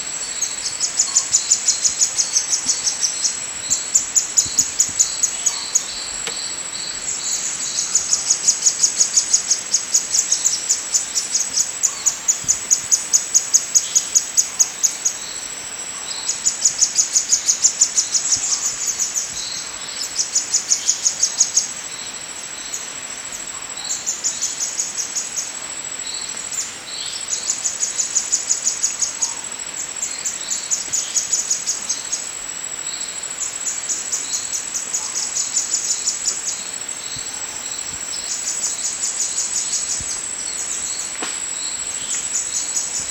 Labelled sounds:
Checker-throated Stipplethroat (Epinecrophylla fulviventris)
- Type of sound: duet, song
- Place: San Francisco NR, Torti, Panama
- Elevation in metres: 140
- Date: 2022-03-04 09:18